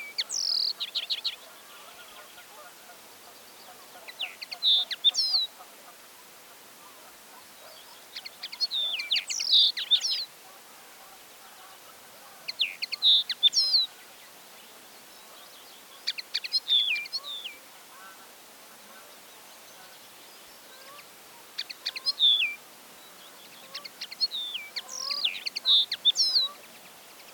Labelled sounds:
Common Linnet (Linaria cannabina)
- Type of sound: song